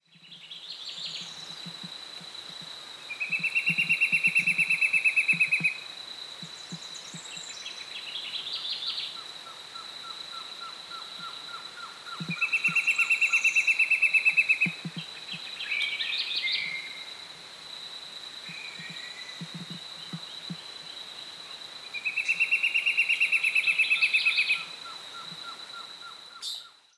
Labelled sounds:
Western Fire-eye (Pyriglena maura)
- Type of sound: song
- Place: Florida, Santa Cruz, Bolivia
- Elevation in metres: 1100
- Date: 2015-08-28 10:30